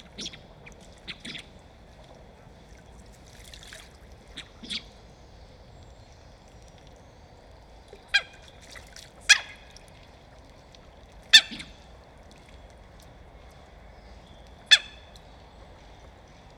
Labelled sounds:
Mandarin Duck (Aix galericulata)